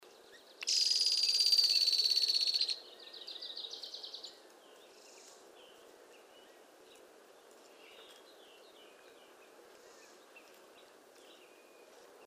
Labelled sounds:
White-striped Woodcreeper (Lepidocolaptes leucogaster)
- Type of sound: song
- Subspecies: umbrosus
- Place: Mesa El Campanero, Yécora, Sonora, Mexico
- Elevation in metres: 2100
- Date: 2018-05-17 06:12